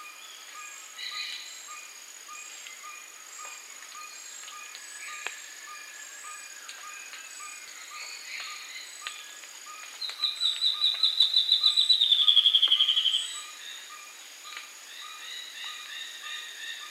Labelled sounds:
Rufous-faced Antbird (Myrmelastes rufifacies)
- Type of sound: song